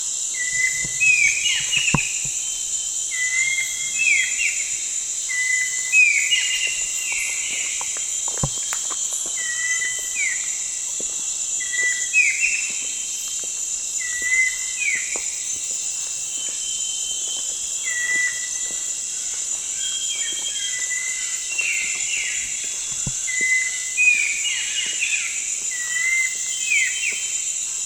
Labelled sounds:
Hook-billed Kingfisher (Melidora macrorrhina)
- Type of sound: song
- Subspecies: waigiuensis
- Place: Waigeo, Raja Ampat Islands, West Papua, Indonesia
- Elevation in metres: 750
- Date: 2017-10-29 17:30